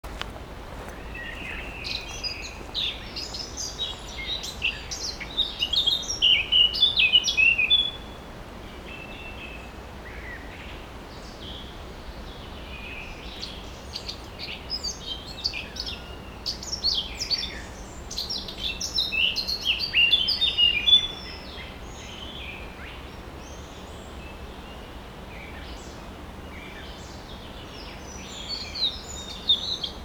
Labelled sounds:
Eurasian Blackcap (Sylvia atricapilla)
- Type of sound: song
- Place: Cheboksary, gorod Cheboksary, Республика Чувашская - Чувашия, Russian Federation
- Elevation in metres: 190
- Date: 2018-06-02 08:30